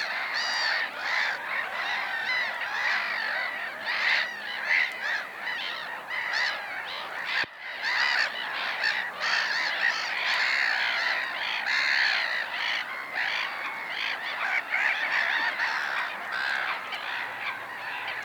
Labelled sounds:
Gull at